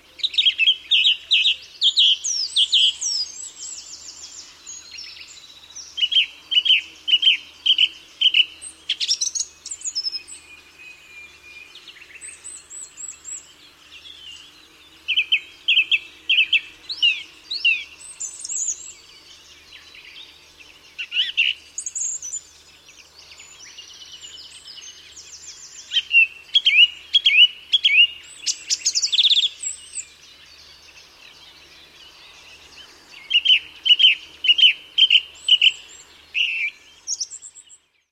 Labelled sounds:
Song Thrush (Turdus philomelos)
- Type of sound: song